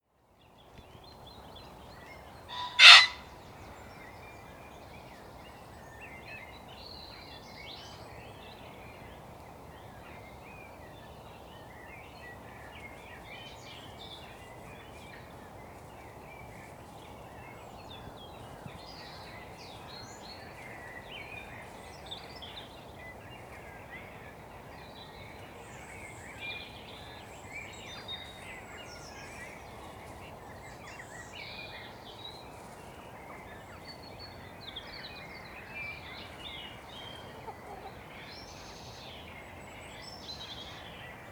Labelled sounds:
Common Pheasant (Phasianus colchicus)
- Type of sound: call
- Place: The Grove, Binley Woods, Warwickshire, England, United Kingdom
- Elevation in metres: 90
- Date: 2021-03-24 18:47
- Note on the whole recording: Calls at 00:02.731, 00:37.182, 01:17.939, 01:55.787, 02:11.243. The bird is audible also walking on the leaf litter